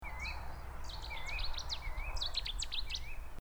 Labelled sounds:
Cetti's Warbler (Cettia cetti)
- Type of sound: song
- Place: Titchwell RSPB, United Kingdom
- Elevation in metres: 0
- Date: 2020-03-04 09:30
- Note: Song from bird near fen trail